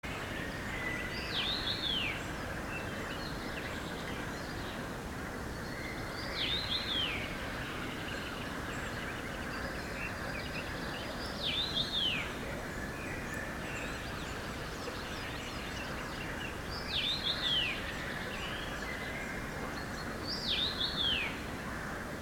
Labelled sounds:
Common Rosefinch (Carpodacus erythrinus)
- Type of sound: song
- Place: Kokshamary, Zvenigovsky District, Mari El Republic, Russian Federation
- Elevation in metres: 50
- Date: 2021-05-11 06:00